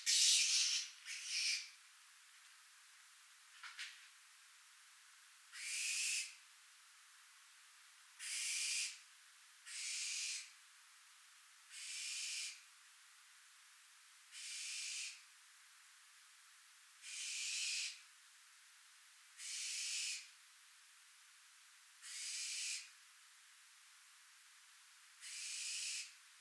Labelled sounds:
Western Barn Owl (Tyto alba)